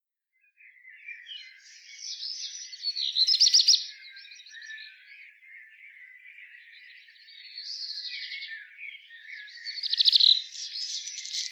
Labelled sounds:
Black Redstart (Phoenicurus ochruros)
- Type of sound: song
- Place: Neuve-Église, Bas-Rhin, Alsace, France
- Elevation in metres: 300
- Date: 2016-05-05 05:16